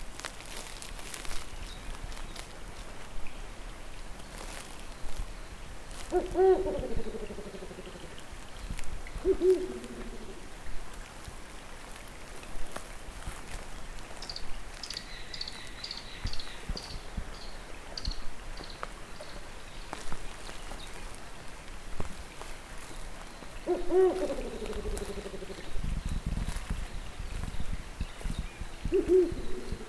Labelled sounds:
Lesser Horned Owl (Bubo magellanicus)
- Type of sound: song